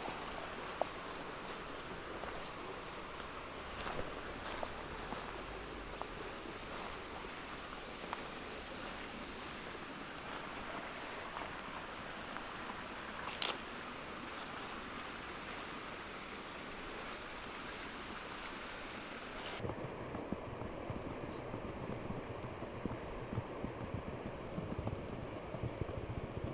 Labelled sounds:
Coppery-headed Emerald (Microchera cupreiceps)